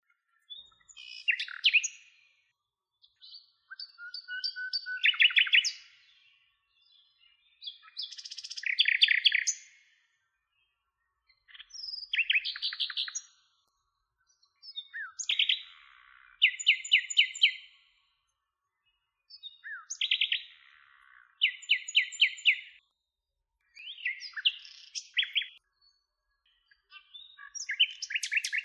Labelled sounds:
Common Nightingale (Luscinia megarhynchos)
- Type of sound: song
- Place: Uppsala, Uppsala, Uppsala län, Sweden
- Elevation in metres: 30
- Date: 2021-05-17 21:00